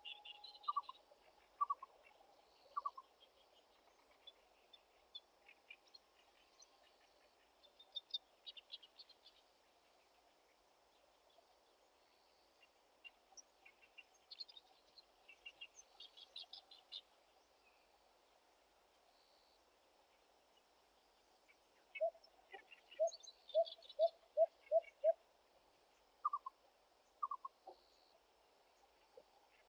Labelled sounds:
Lesser Coucal (Centropus bengalensis)
- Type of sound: song
- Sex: male
- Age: adult
- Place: Shanghai, Cape Nanhui, China
- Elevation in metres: 0
- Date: 2021-05-23 05:13